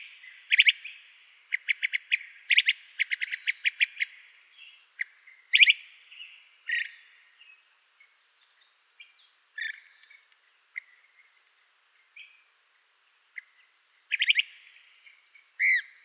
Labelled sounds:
Brown-crested Flycatcher (Myiarchus tyrannulus)
- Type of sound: call